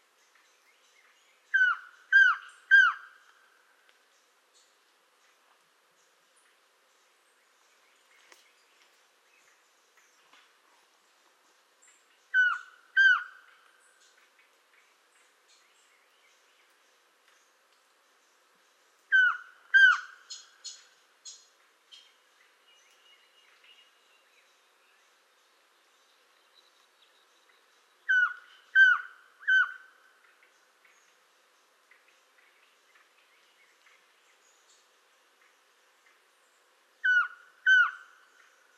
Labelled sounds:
Collared Trogon (Trogon collaris)
- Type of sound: song